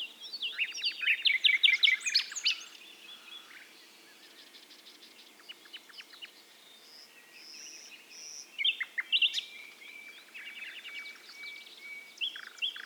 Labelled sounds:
Common Nightingale (Luscinia megarhynchos)
- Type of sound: song